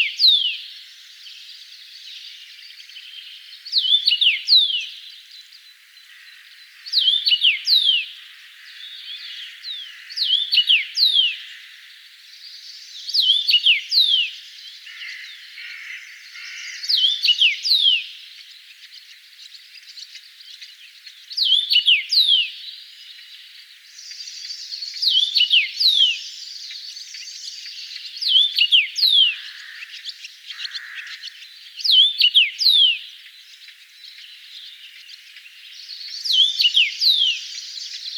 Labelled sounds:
Common Rosefinch (Carpodacus erythrinus)
- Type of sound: song